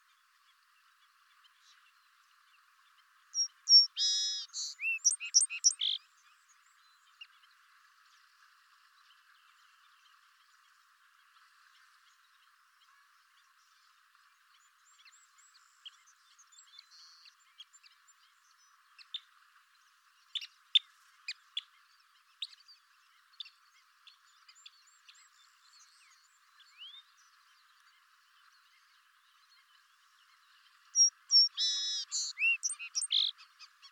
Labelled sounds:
Song Sparrow (Melospiza melodia)
- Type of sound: song